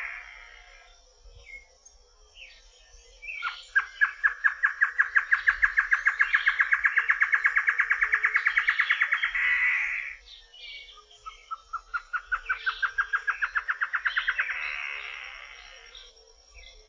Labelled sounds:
Great Antshrike (Taraba major)
- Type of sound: song